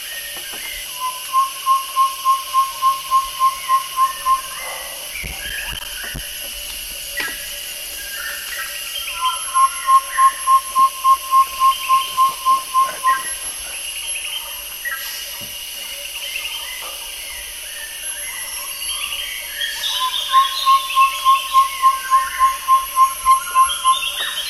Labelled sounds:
Black-throated Babbler (Stachyris nigricollis)
- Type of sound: song
- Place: Taman Negara, Pahang, Malaysia
- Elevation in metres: 100
- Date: 2014-07-30 09:00